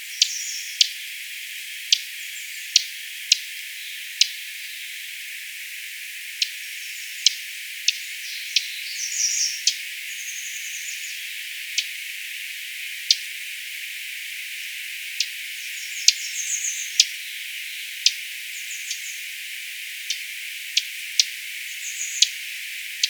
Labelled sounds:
Dusky Warbler (Phylloscopus fuscatus)
- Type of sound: call